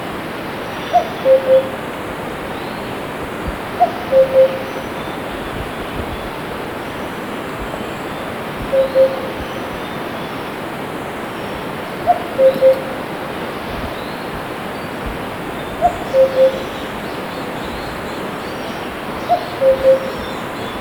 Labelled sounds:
Sunda Cuckoo (Cuculus lepidus)
- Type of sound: song